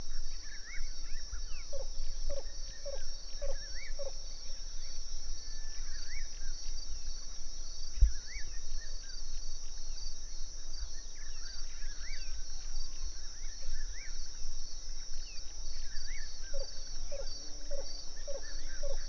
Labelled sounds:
Great Blue Turaco (Corythaeola cristata)
- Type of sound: song
- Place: Ngogo Research Camp, Kibale National Park, Kabarole, Western Region, Uganda
- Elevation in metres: 1400
- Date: 2013-03-09 07:30